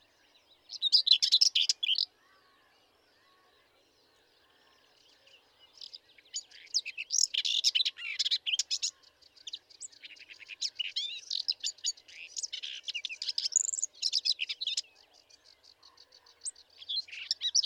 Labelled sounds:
Common Whitethroat (Curruca communis)
- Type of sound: song